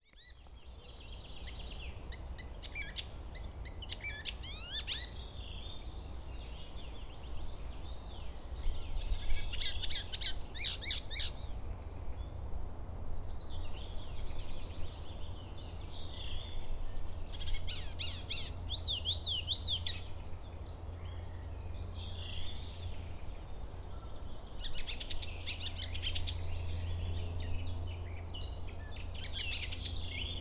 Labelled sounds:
Icterine Warbler (Hippolais icterina)
- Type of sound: song
- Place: Viikki-Vanhankaupunginlahti, Helsinki, Uusimaa, Finland
- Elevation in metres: 0
- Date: 2019-05-17 11:35
- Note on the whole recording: A windy phase cut out of the recording